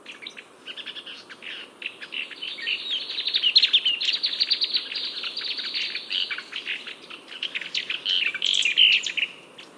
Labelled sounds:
Ashy Drongo (Dicrurus leucophaeus)
- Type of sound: call
- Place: Licin, Kabupaten Banyuwangi, Jawa Timur, Indonesia
- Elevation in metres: 1700
- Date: 2017-06-24 09:00